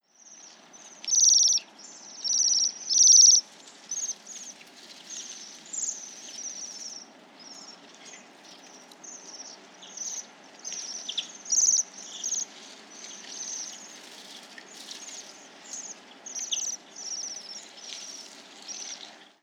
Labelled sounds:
Bohemian Waxwing (Bombycilla garrulus)
- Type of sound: call
- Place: Umeå stad, Västerbottens län, Sweden
- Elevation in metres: 10
- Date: 2021-12-20 12:00